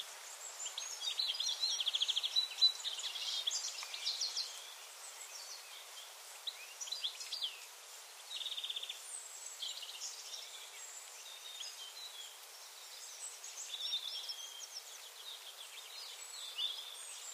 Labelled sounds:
European Goldfinch (Carduelis carduelis)